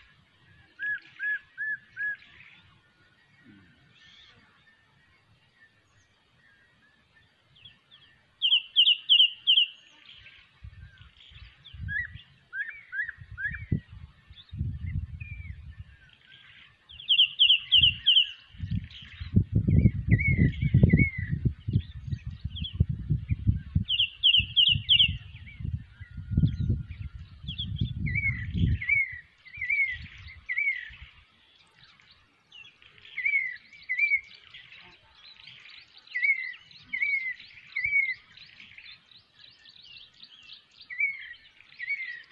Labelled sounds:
Spotted Palm Thrush (Cichladusa guttata)